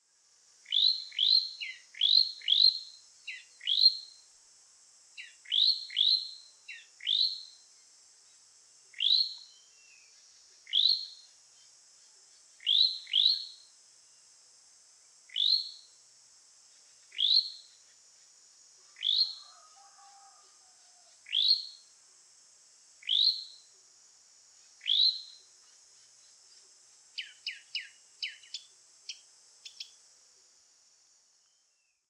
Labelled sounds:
Dark-necked Tailorbird (Orthotomus atrogularis)
- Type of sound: call, song
- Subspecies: nitidus
- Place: Dong Natad National Protected Forest, Savannakhet Province, Laos
- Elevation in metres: 180
- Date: 2024-03-18 09:00